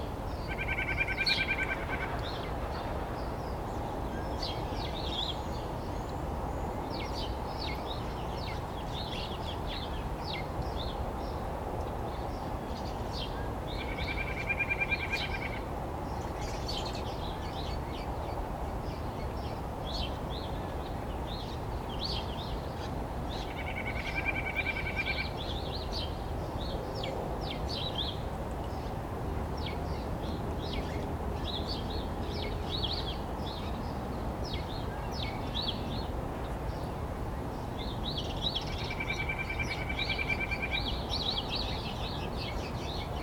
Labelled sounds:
White-breasted Nuthatch (Sitta carolinensis)